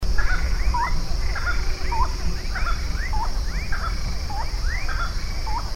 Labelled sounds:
Grey-cowled Wood Rail (Aramides cajaneus)
- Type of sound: song, short song
- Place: Porto Ferreira, São Paulo, Brazil
- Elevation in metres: 600
- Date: 2010-11-08 18:00